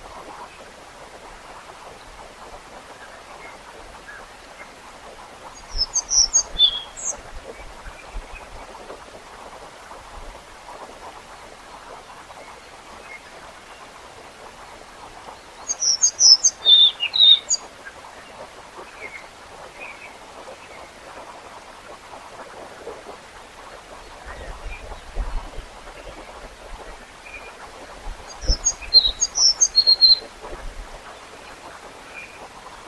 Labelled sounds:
Semicollared Flycatcher (Ficedula semitorquata)
- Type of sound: song